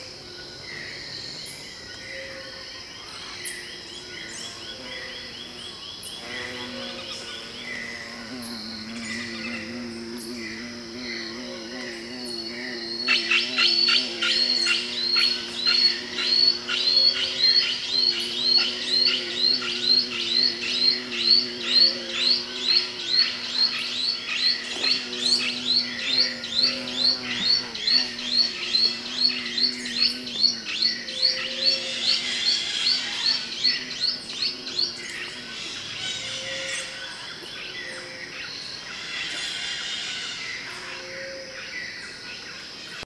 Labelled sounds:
Plain-throated Antwren (Isleria hauxwelli)
- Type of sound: song